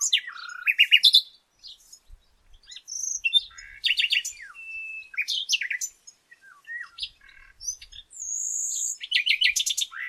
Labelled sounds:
Common Nightingale (Luscinia megarhynchos)
- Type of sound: song